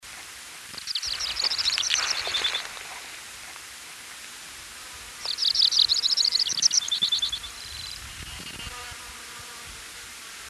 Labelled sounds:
Ochre-breasted Pipit (Anthus nattereri)
- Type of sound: song
- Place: Parque Nacional da Serra da Canastra, São Roque de Minas, Minas Gerais, Brazil
- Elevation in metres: 1370
- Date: 2002-09-28 12:20